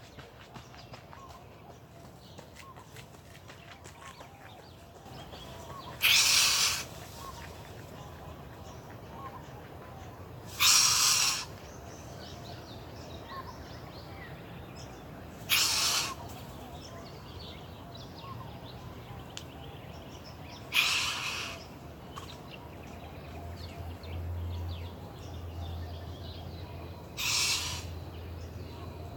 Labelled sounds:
Great Bowerbird (Chlamydera nuchalis)
- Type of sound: call